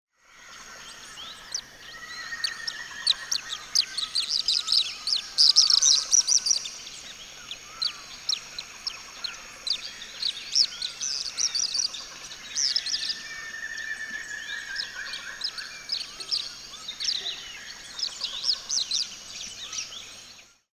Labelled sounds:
Grey-rumped Swift (Chaetura cinereiventris)
- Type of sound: call
- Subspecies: sclateri
- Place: Cristalino Jungle Lodge, MT, Brazil
- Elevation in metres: 200
- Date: 2011-08-17 9:20
- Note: Natural vocalization. Flying by canopy tower